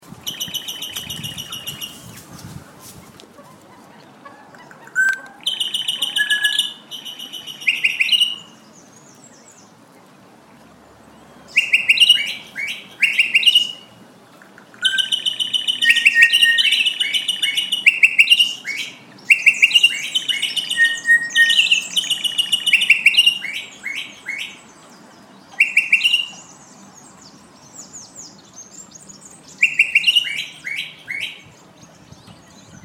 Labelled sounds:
Bokmakierie (Telophorus zeylonus)
- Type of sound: song
- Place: Langebaan Country Estate, Western Cape, South Africa
- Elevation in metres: 10
- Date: 2017-04-01 09:00
- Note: A pair in aggressive vocal response to brief playback. Singing from the roof of the neighbouring house. Strandveld habitat